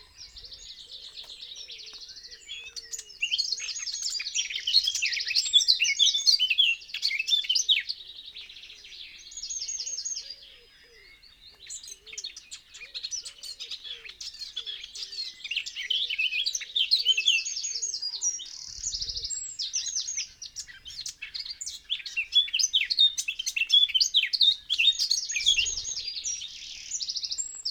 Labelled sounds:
Eurasian Blackcap (Sylvia atricapilla)
- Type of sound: song